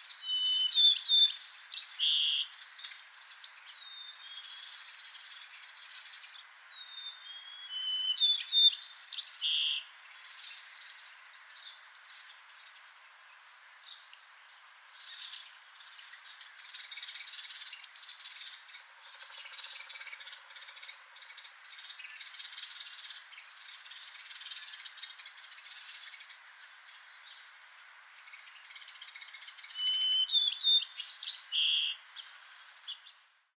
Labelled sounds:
White-crowned Sparrow (Zonotrichia leucophrys)
- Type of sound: song